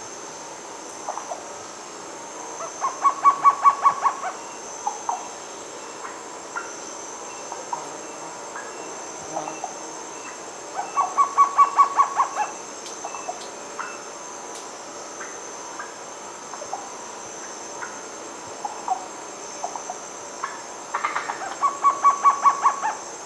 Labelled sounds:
Lattice-tailed Trogon (Trogon clathratus)
- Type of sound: song